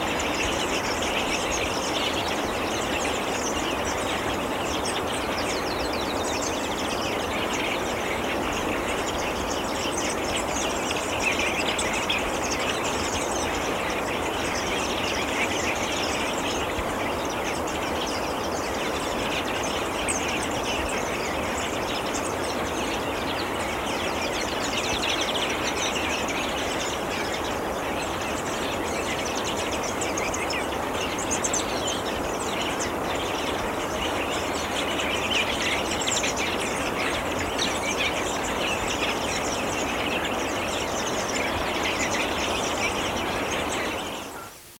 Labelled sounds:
Black-and-white Seedeater (Sporophila luctuosa)
- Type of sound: song